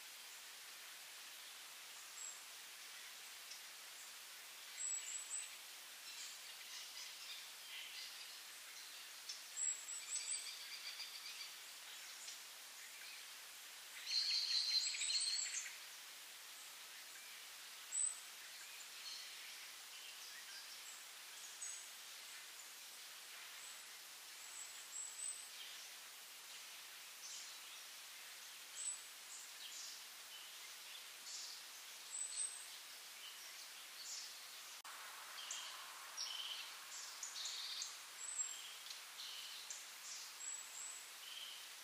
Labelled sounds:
Common Firecrest (Regulus ignicapilla)